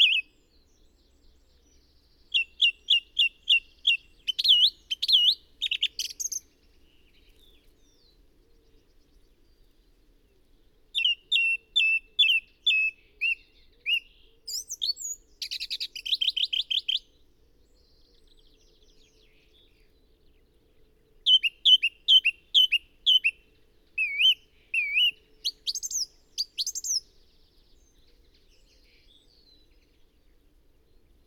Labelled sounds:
Song Thrush (Turdus philomelos)
- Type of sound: song